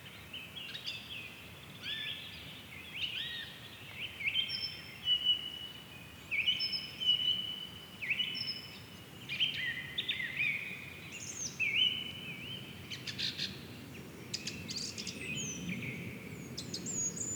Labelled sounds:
Song Thrush (Turdus philomelos)
- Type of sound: song